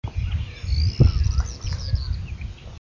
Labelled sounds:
White-tipped Swift (Aeronautes montivagus)
- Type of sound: call
- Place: Quebrada Frejolillo - Piura, Peru
- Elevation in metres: 600
- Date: 2007-01-12 8:00